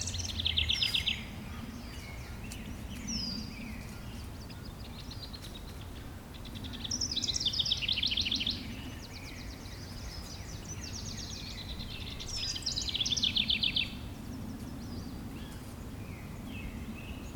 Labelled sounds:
House Wren (Troglodytes aedon)
- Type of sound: song